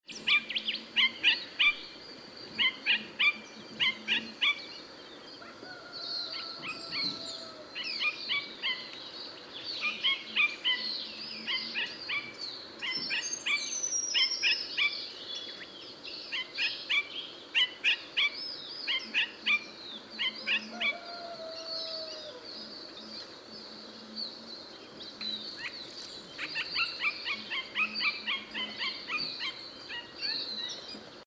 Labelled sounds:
New Caledonian Parakeet (Cyanoramphus saisseti)
- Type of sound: call
- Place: Les Grandes Fongeres, Farino, New Caledonia, France
- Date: 2009-07-04